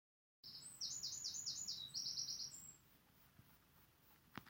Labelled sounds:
Eurasian Wren (Troglodytes troglodytes)
- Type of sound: song
- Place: S.P.61 Bv. Le Fontacce, Provincia di Arezzo, Toscana, Italy
- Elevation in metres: 340
- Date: 2022-06-24 17:30